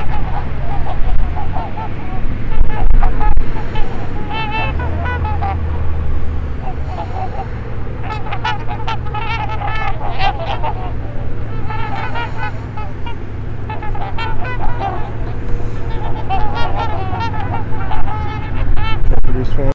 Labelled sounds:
Trumpeter Swan (Cygnus buccinator)
- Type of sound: call